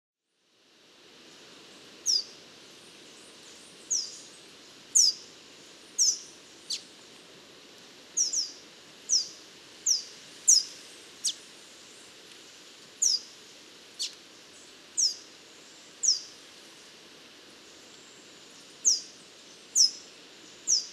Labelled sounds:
Black-and-yellow Tanager (Chrysothlypis chrysomelas)
- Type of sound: call
- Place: Altos del Maria area, Panama
- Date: 2015-02-26 10:00